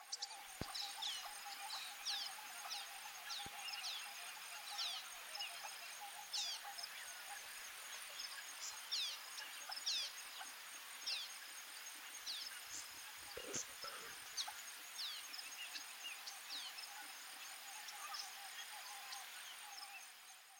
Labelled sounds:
Black-rumped Waxbill (Estrilda troglodytes)
- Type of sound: call
- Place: Samba Dia, Fatick, Senegal
- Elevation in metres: 5
- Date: 2016-01-01 18:00
- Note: A few birds feeding in tall grasses along the roadside